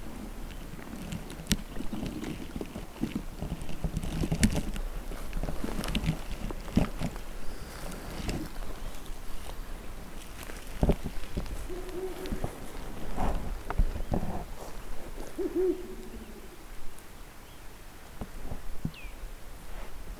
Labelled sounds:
Lesser Horned Owl (Bubo magellanicus)
- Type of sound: song